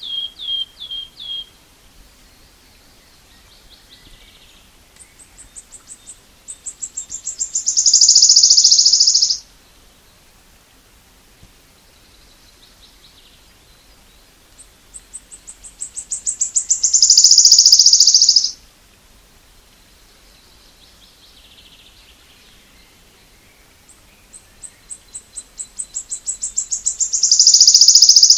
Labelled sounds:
Wood Warbler (Phylloscopus sibilatrix)